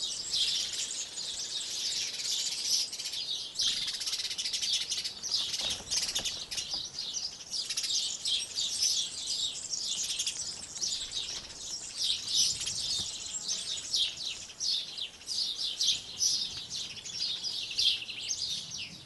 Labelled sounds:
House Sparrow (Passer domesticus)